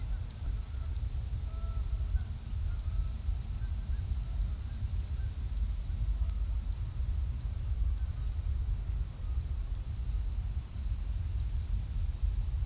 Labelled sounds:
Swamp Sparrow (Melospiza georgiana)
- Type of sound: call
- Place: Municipal (Langan) Park, Mobile County, Alabama, United States
- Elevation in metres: 20
- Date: 2022-11-12 08:00